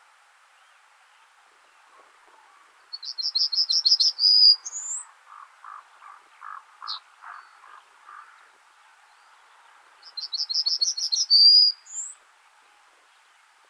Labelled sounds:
Yellowhammer (Emberiza citrinella)
- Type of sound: song